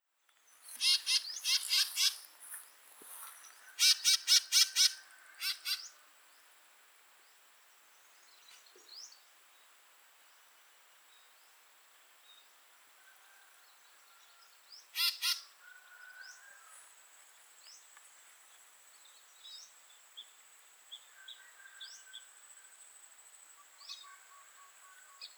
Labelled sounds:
Ashy Woodswallow (Artamus fuscus)
- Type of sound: call
- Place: Nong Pa Het, Pathouphone, Champasak, Laos
- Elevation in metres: 110
- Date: 2020-08-22 12:30
- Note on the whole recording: Calls by up to four birds perched on a wire